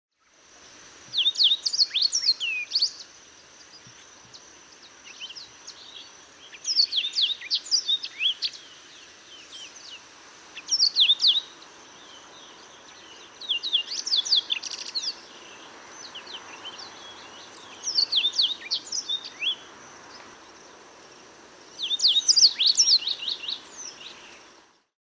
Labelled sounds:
Golden-breasted Bunting (Emberiza flaviventris)
- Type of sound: song
- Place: Kurisa Moya, Tzaneen, Limpopo, South Africa
- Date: 2013-02-05 15:00